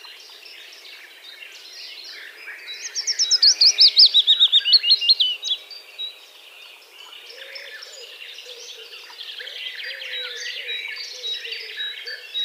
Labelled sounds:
Willow Warbler (Phylloscopus trochilus)
- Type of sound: song